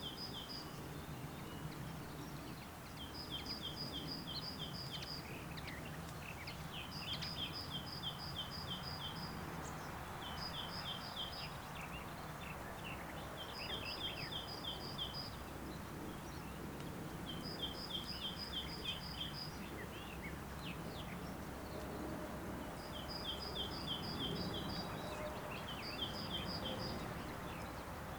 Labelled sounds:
Garden Warbler (Sylvia borin)
- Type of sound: song